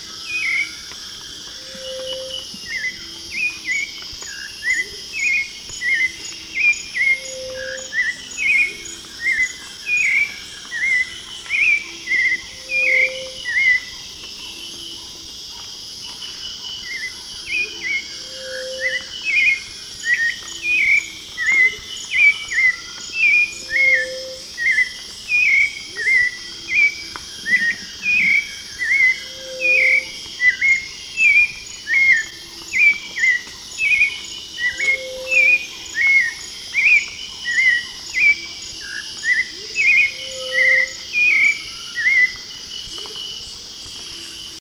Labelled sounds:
Hauxwell's Thrush (Turdus hauxwelli)
- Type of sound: song